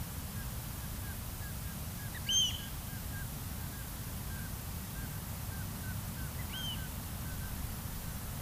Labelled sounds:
Common Scoter (Melanitta nigra)
- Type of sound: call, flight call, nocturnal flight call
- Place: Filey, North Yorkshire, England, United Kingdom
- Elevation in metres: 50
- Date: 2024-03-22 20:57